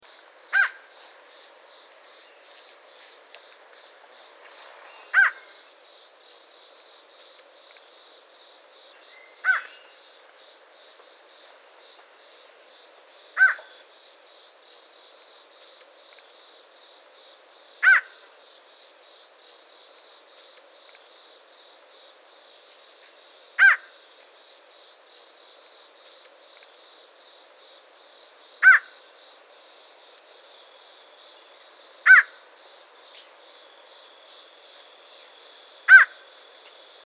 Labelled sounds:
Lined Antshrike (Thamnophilus tenuepunctatus)
- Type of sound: call
- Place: Afluente, San Martin, Peru
- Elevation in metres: 1400
- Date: 2010-01-02 09:30